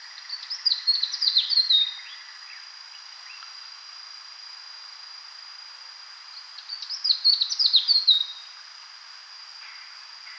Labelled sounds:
Green Crombec (Sylvietta virens)
- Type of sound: song